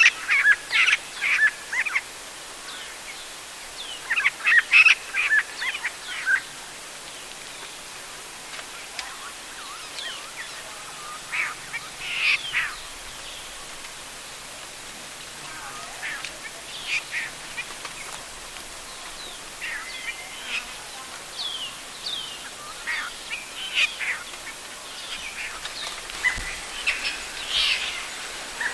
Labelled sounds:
Grey Friarbird (Philemon kisserensis)